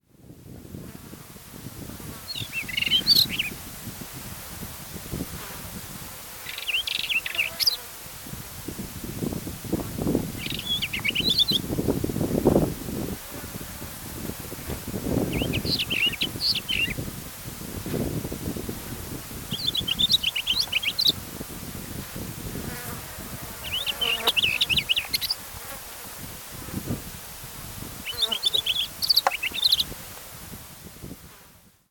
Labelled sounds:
White-crowned Wheatear (Oenanthe leucopyga)
- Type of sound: song
- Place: Tagdilt Track, Boumalne du Dades, Morocco
- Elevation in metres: 1600
- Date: 2019-10-09 13:00